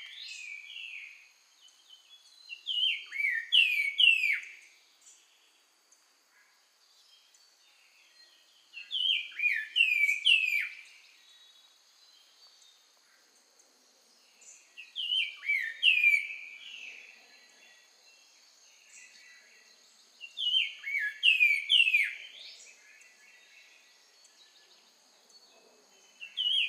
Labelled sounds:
Nava's Wren (Hylorchilus navai)